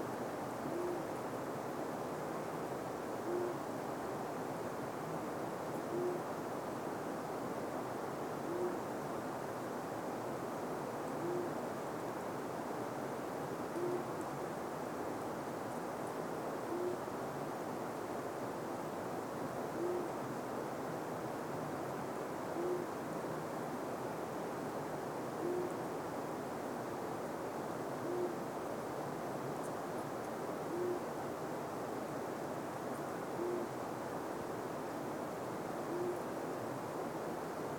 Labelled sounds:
Long-eared Owl (Asio otus)
- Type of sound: song